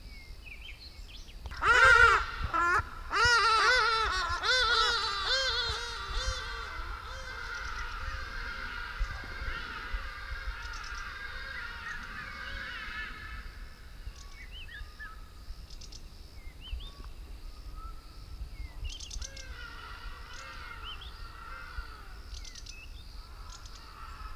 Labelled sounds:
Hadada Ibis (Bostrychia hagedash)
- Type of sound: call
- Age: adult
- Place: Holhoek lodge area, Paul Roux, Free State, South Africa
- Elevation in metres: 1700
- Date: 2023-11-16 20:00
- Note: Call in evening